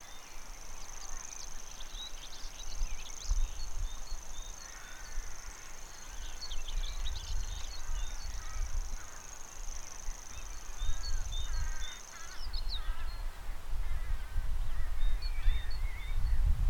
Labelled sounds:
Common Grasshopper Warbler (Locustella naevia)
- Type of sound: song
- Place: Great Britain (near London), Greater London, England, United Kingdom
- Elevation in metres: 80
- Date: 2021-04-30 12:31